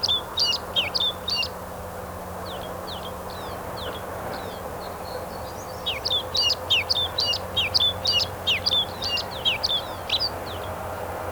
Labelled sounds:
Tibetan Snowfinch (Montifringilla henrici)
- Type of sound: song